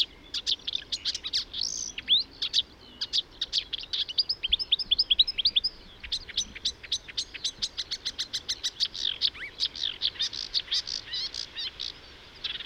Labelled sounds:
Marsh Warbler (Acrocephalus palustris)
- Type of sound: song